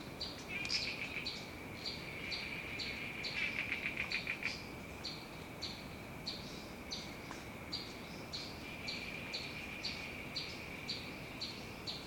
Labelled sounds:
Common Bush Tanager (Chlorospingus flavopectus)